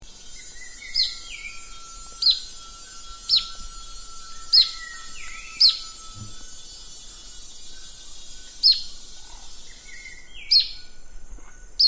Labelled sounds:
Black-faced Antbird (Myrmoborus myotherinus)
- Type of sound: call
- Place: Cristalino Jungle Lodge, MT, Brazil
- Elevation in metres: 260
- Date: 2011-10-16 09:18